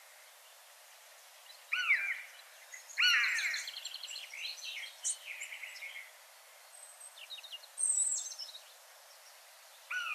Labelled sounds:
Common Buzzard (Buteo buteo)
- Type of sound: call